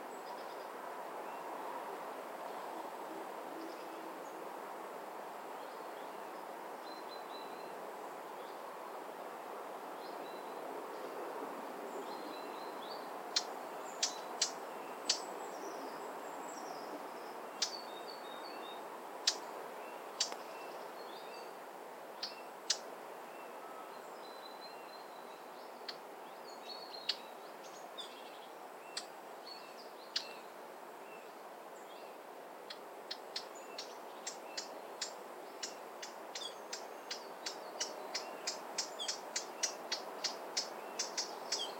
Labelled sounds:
Eurasian Blackcap (Sylvia atricapilla)